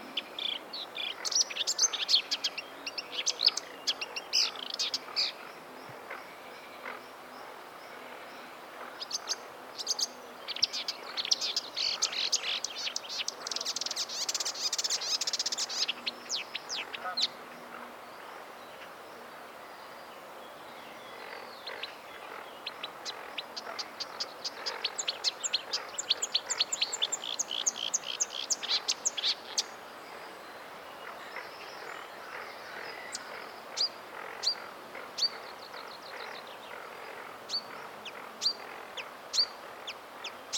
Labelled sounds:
Marsh Warbler (Acrocephalus palustris)
- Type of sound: song